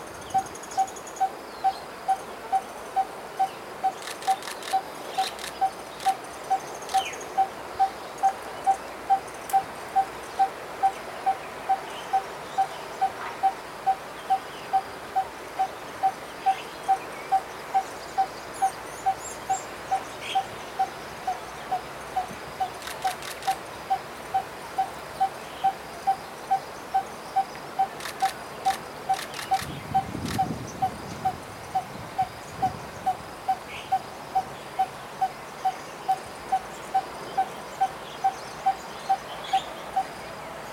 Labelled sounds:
Coppersmith Barbet (Psilopogon haemacephalus)
- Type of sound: call